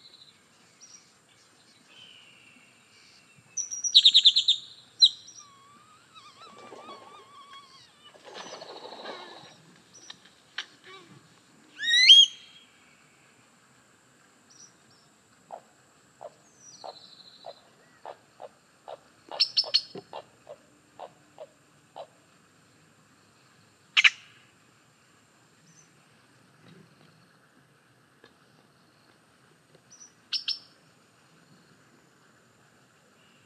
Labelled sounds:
Great-tailed Grackle (Quiscalus mexicanus)
- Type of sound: song